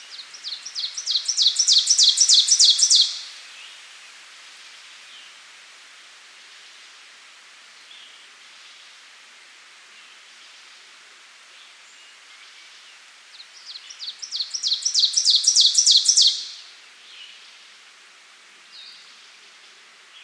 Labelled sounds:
Ovenbird (Seiurus aurocapilla)
- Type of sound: song